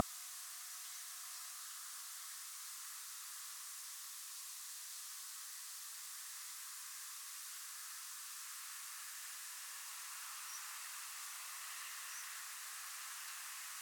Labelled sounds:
Tree Pipit (Anthus trivialis)
- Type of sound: flight call
- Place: Maarn, Utrechtse Heuvelrug, Utrecht, Netherlands
- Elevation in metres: 10
- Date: 2018-08-29 03:00